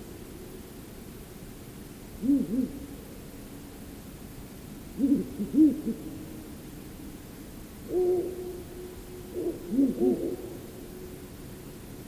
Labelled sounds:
Ural Owl (Strix uralensis)
- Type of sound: song